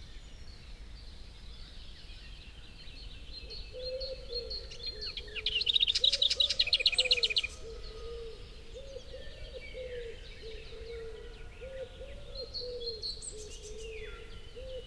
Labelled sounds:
Lesser Whitethroat (Curruca curruca)
- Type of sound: song